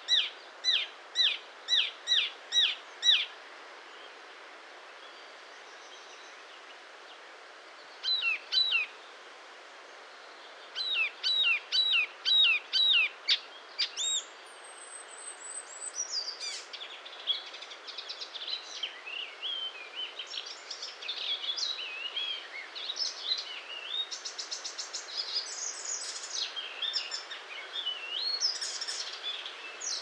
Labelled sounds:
Icterine Warbler (Hippolais icterina)
- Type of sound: song